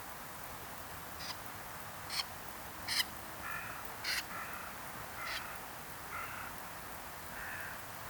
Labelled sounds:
Common Snipe (Gallinago gallinago)
- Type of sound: flight call, nocturnal flight call
- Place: Gif-sur-Yvette, Essonne, Île-de-France, France
- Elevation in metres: 60
- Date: 2020-12-08 17:30